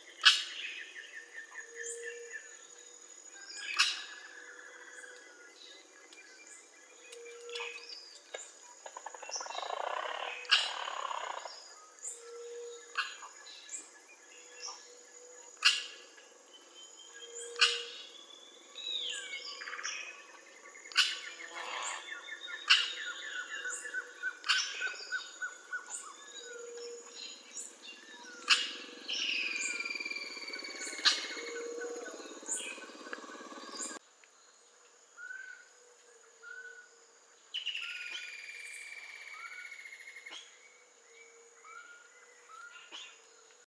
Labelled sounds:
Straight-billed Woodcreeper (Dendroplex picus)
- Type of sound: song